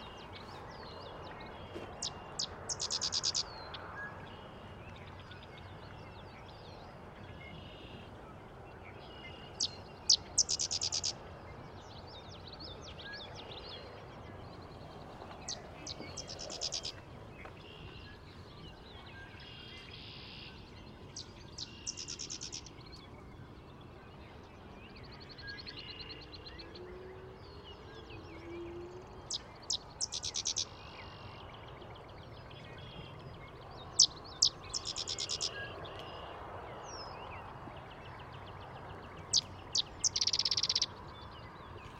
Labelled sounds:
Sedge Wren (Cistothorus stellaris)
- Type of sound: song